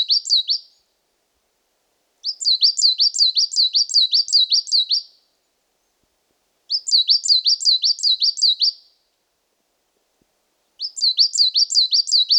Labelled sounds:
Coal Tit (Periparus ater)